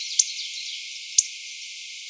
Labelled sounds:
Indigo Bunting (Passerina cyanea)
- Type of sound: call
- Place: Lebanon State Forest, Burlington County, New Jersey, United States
- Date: 1996-05-24